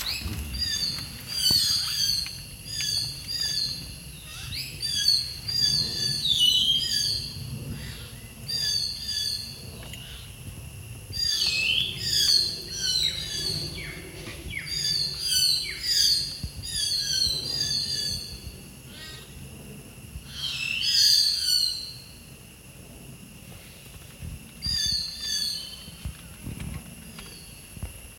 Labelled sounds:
Southern Hill Myna (Gracula indica)